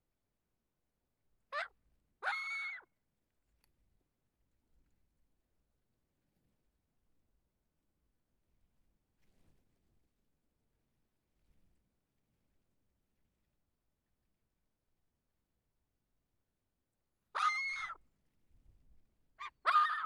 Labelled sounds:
Brown Skua (Stercorarius antarcticus)